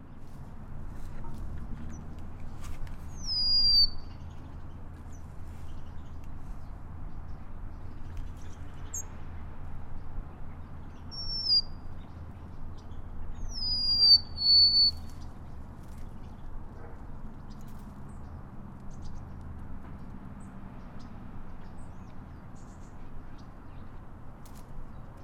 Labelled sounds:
Golden-crowned Sparrow (Zonotrichia atricapilla)
- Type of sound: individuals